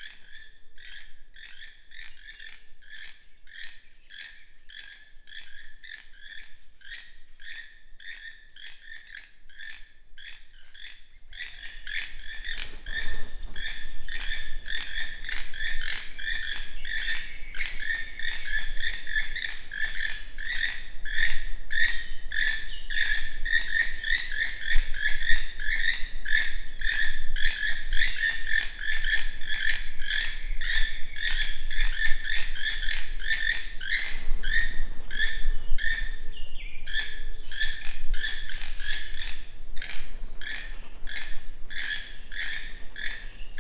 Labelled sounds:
Keel-billed Toucan (Ramphastos sulfuratus)
- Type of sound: song